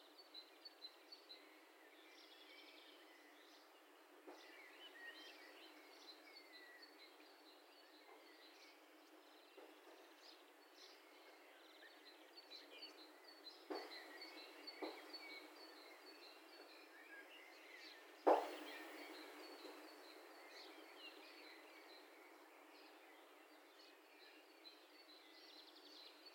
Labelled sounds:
House Sparrow (Passer domesticus)